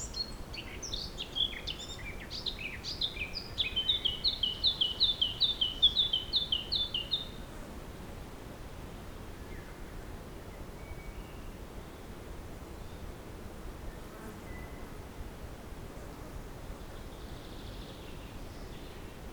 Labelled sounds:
Eurasian Blackcap (Sylvia atricapilla)
- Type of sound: song